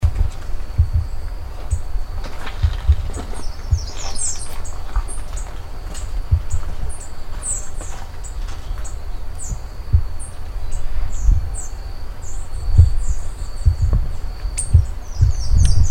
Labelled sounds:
Ochre-breasted Brushfinch (Atlapetes semirufus)
- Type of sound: song
- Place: Municipio El Calvario (Meta), Colombia
- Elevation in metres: 2100
- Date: 2012-03-03 08:52